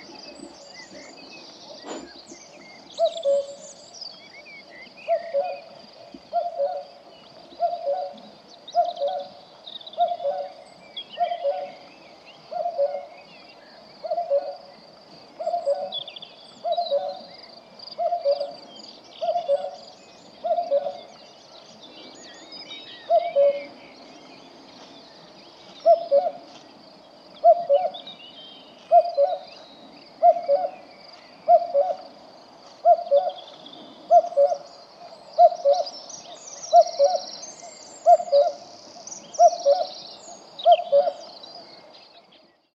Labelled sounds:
Common Cuckoo (Cuculus canorus)